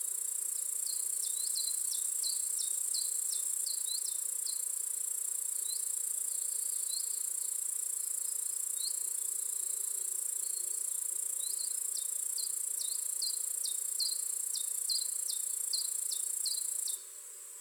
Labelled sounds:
Common Chiffchaff (Phylloscopus collybita)